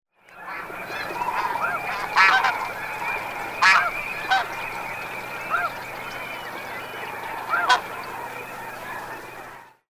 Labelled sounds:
Snow Goose (Anser caerulescens)
- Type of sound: flight call
- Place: Vendel Road, Salton Sea NWR, Brawley, Imperial County, California, United States
- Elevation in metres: -70
- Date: 2017-12-31 09:04
- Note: three in flight nearby